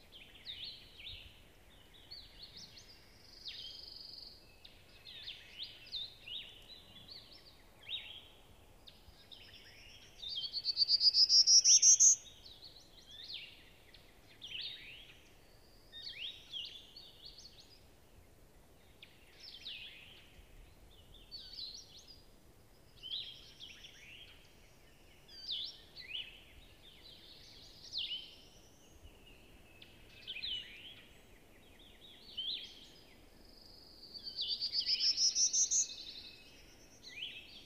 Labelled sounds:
Prairie Warbler (Setophaga discolor)
- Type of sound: song